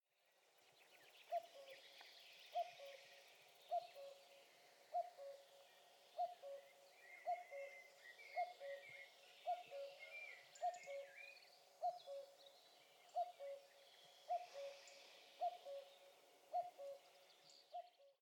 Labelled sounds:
Common Cuckoo (Cuculus canorus)
- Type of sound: song
- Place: Baix Camp (near Alforja), Tarragona, Catalunya, Spain
- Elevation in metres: 650
- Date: 2020-06-15 21:00